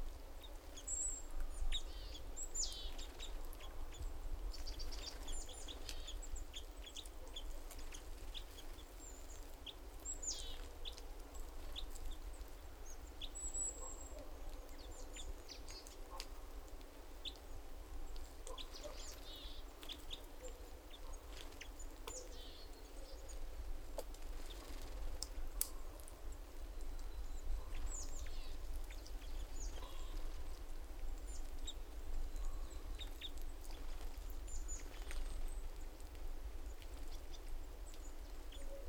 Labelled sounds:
Red Crossbill (Loxia curvirostra)